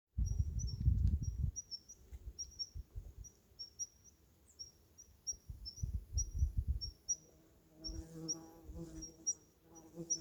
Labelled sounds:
Tree Pipit (Anthus trivialis)
- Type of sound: alarm call
- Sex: male
- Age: adult
- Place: Sila National Park, Province of Cosenza, Calabria, Italy
- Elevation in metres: 1600
- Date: 2022-06-29 16:43